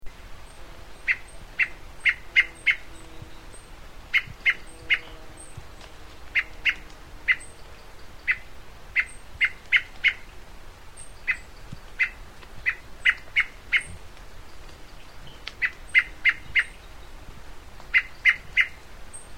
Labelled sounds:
Glossy-black Thrush (Turdus serranus)
- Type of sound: call
- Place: Cotapata Trail (behind the petrol station), La Paz 2950 -, Bolivia
- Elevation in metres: 3150
- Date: 1993-11-08 12:00